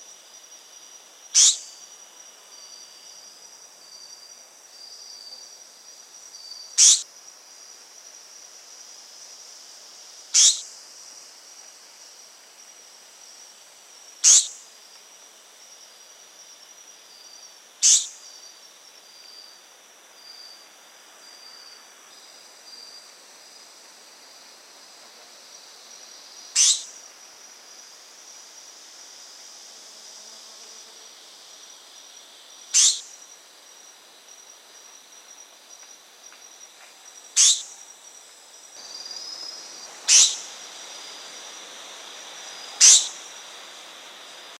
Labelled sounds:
Black-cheeked Gnateater (Conopophaga melanops)
- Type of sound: call